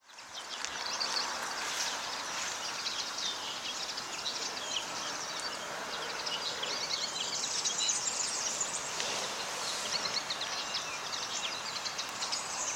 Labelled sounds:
Common Linnet (Linaria cannabina)
- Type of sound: call, song
- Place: Convento Franciscano de Montariol, São Victor, Braga, Portugal
- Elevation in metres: 260
- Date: 2024-02-14 10:12